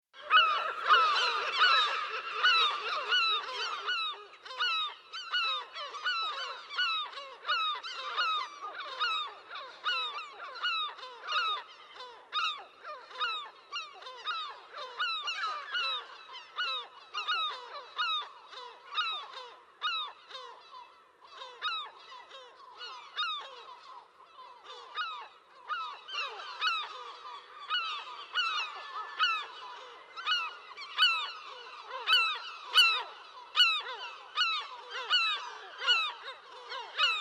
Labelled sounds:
European Herring Gull (Larus argentatus)
- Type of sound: call
- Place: Voorhaven Zeebrugge, West-Vlaanderen, Belgium
- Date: 2007-05-20 08:20